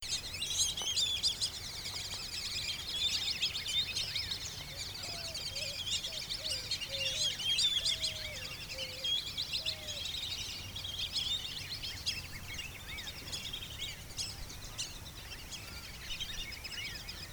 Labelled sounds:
Black-bellied Whistling Duck (Dendrocygna autumnalis)
- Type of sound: alarm call, call
- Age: adult, juvenile
- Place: La Paz, La Paz, La Paz Department, Honduras
- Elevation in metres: 600
- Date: 2023-03-11 09:30